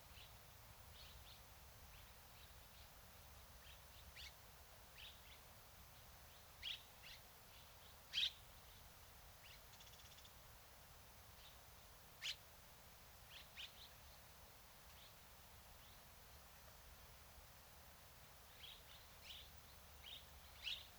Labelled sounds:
Red-rumped Swallow (Cecropis daurica)
- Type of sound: flight call